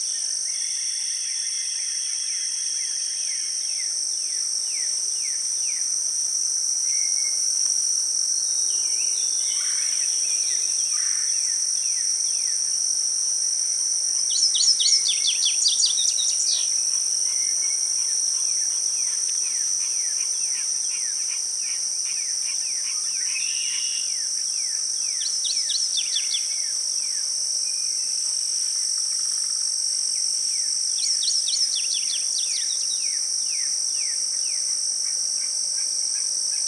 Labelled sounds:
Indigo Bunting (Passerina cyanea)
- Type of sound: song